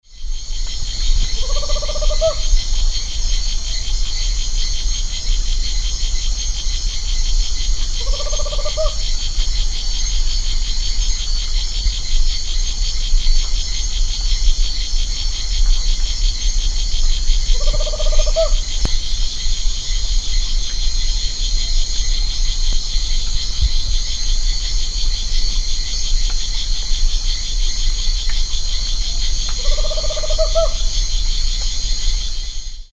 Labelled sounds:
Tropical Screech Owl (Megascops choliba)
- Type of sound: song
- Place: San Jose de Yanayacu, San Martin, Peru
- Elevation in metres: 180
- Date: 2008-12-05 19:00